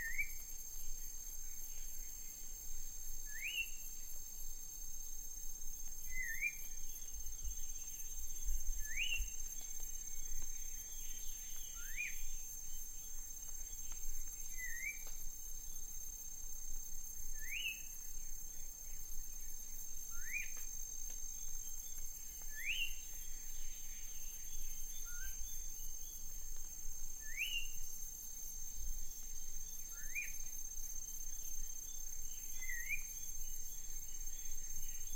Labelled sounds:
Red-throated Alethe (Chamaetylas poliophrys)
- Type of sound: song